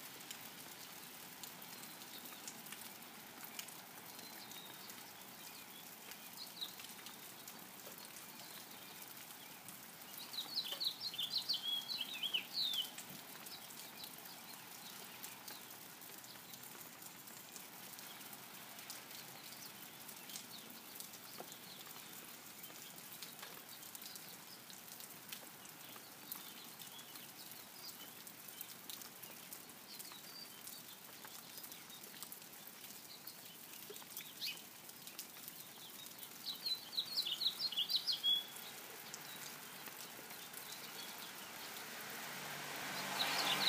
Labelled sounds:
House Finch (Haemorhous mexicanus)